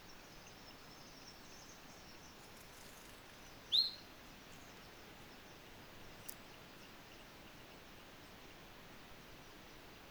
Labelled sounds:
Sierran Elaenia (Elaenia pallatangae)
- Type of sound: call